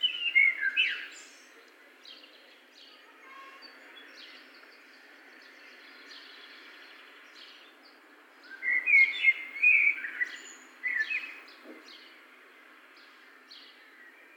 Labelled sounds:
Common Blackbird (Turdus merula)
- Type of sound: song